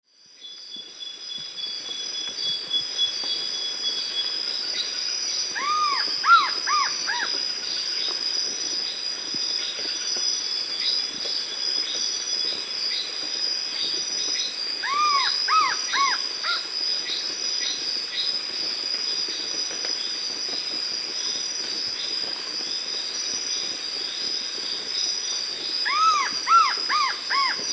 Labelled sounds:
Moluccan Owlet-nightjar (Aegotheles crinifrons)
- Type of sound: song
- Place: Lolobata National Park, Binagara Halmahera, Indonesia
- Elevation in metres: 190
- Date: 2015-01-05 21:23